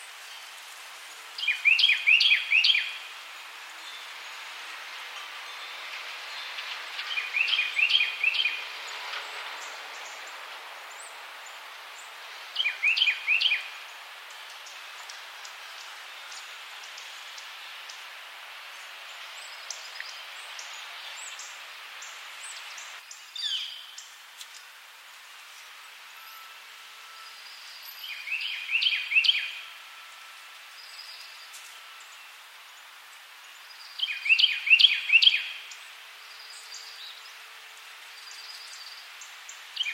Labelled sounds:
Carolina Wren (Thryothorus ludovicianus)
- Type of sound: song
- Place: HOME/BACKYARD - 43 Wildwood Ave, Greenfield, MA, United States
- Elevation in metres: 500
- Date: 2011-04-11